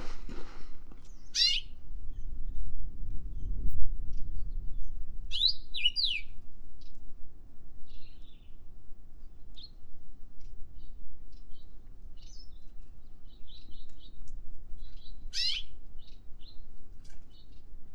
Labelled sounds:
Common Rosefinch (Carpodacus erythrinus)
- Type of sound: call, song
- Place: Lamaiin Hiid, Saixan-Ovoo, Dundgovi, Mongolia
- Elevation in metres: 1300
- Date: 2023-05-27 05:54